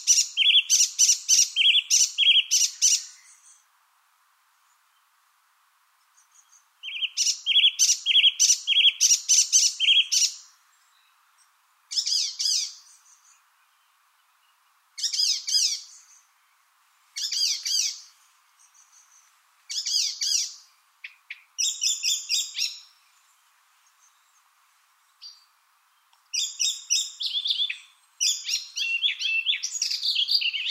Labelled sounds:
Icterine Warbler (Hippolais icterina)
- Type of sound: song